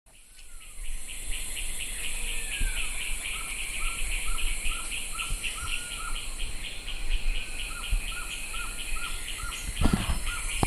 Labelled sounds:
Grey Apalis (Apalis cinerea)
- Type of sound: song
- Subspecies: cinerea
- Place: Bakossi NP--Kodmin Forest, Cameroon
- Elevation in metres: 1500
- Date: 2017-12-02 08:30